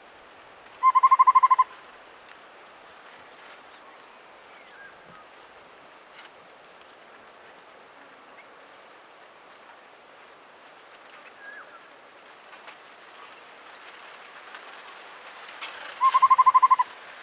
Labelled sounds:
White-browed Scimitar Babbler (Pomatorhinus schisticeps)